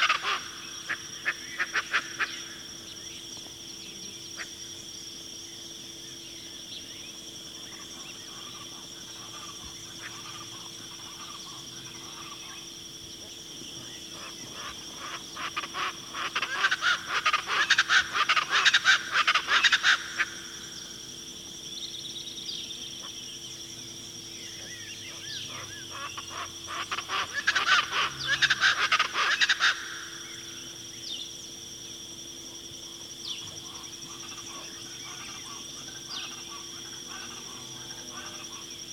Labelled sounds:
Speckled Chachalaca (Ortalis guttata)
- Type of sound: song